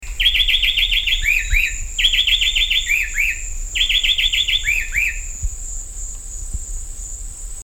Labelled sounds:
White-breasted Wood Wren (Henicorhina leucosticta)
- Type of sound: song
- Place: Shiripuno Amazon Lodge, Huaorani reserve, border of Orellana and Pastaza, Ecuador
- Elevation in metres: 300
- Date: 2005-05-21 13:00